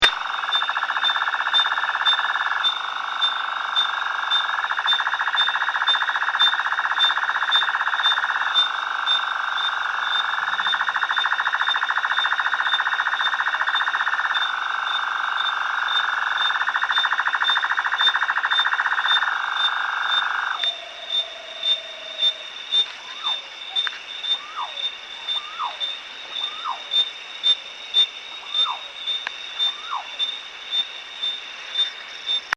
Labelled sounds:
Square-tailed Nightjar (Caprimulgus fossii)
- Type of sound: call
- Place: Gashora, Bugesera, Rwanda
- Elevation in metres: 1340
- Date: 2010-04-22 21:01
- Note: call without the bubbling sound and ends with the pow-wow call similar to Freckled Nightjar